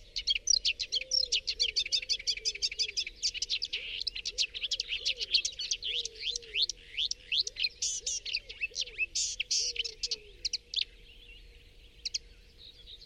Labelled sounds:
Marsh Warbler (Acrocephalus palustris)
- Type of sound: song